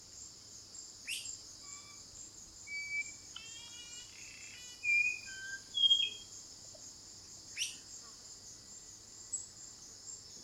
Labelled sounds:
Dark-backed Weaver (Ploceus bicolor)
- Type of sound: song
- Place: Shimba Hills National Park, Kwale County, Kenya
- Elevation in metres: 400
- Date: 2016-04-25 07:30
- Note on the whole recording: At nest